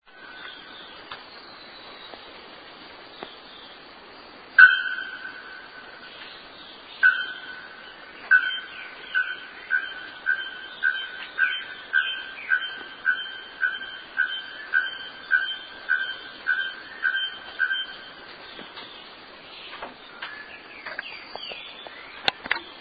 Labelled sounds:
Bare-throated Bellbird (Procnias nudicollis)
- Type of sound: song
- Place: Reserva Guainumbi São Luiz do Paraitinga São Paulo, Brazil
- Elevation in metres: 761
- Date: 2009-10-17 08:35